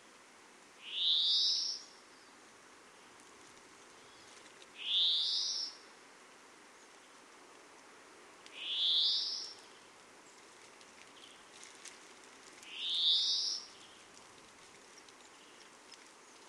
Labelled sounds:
European Greenfinch (Chloris chloris)
- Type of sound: call